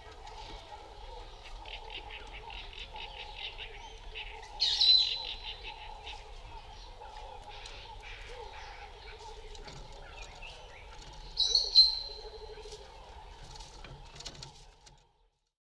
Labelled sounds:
Meyer's Parrot (Poicephalus meyeri)
- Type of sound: call